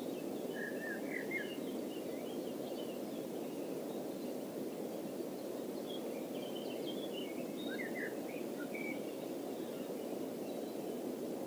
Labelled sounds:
Common Blackbird (Turdus merula)
- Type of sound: song